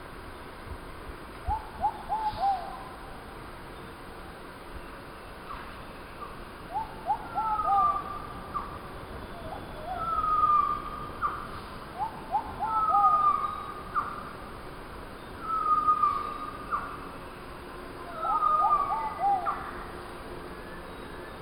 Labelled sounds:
Pavonine Quetzal (Pharomachrus pavoninus)
- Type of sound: song